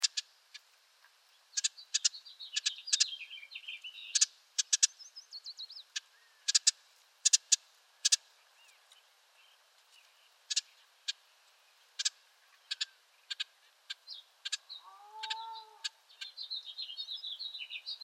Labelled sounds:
Ruby-crowned Kinglet (Corthylio calendula)
- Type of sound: call
- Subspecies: calendula
- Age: adult
- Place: San Simon Cienega, Cochise County, Arizona, United States
- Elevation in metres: 1100
- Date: 2020-04-23 07:42
- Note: calling while foraging at medium height inside a willow tree; migrant